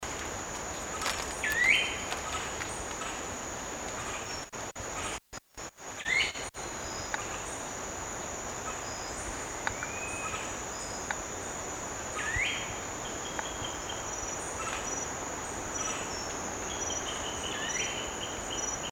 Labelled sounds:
Crimson-crested Woodpecker (Campephilus melanoleucos)
- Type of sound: call, song
- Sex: female, male
- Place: Altos del Torreón, Altos de Cerro Azul, Panama
- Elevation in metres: 800
- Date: 2014-02-01 17:00
- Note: Whistle and chuckling song